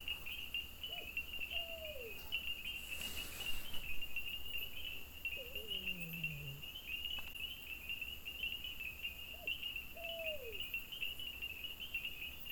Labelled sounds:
Northern White-faced Owl (Ptilopsis leucotis)
- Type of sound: song
- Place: Domaine de Petpenoun, Cameroon
- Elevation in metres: 1100
- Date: 2023-12-02 05:00